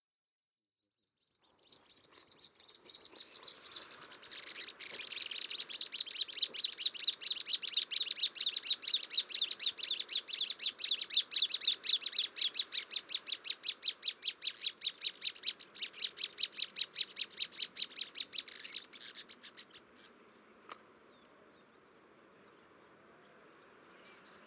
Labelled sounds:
Little Thornbird (Phacellodomus sibilatrix)
- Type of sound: duet, song
- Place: Los Conquistadores, Federación, Entre Ríos, Argentina
- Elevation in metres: 70
- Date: 2022-12-15 10:30